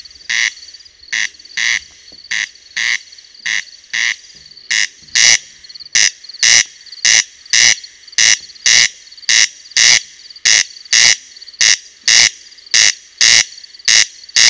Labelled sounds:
Corn Crake (Crex crex)
- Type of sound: song
- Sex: male
- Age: adult
- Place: Arrondissement de Castellane (near Thorame-Haute), Alpes-de-Haute-Provence, Provence-Alpes-Côte d'Azur, France
- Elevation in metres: 1400
- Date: 2021-07-07 23:12